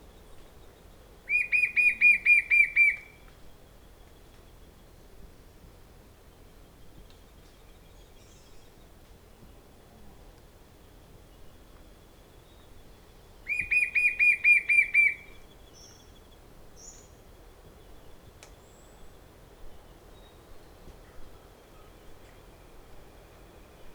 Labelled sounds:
White-shouldered Fire-eye (Pyriglena leucoptera)
- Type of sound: song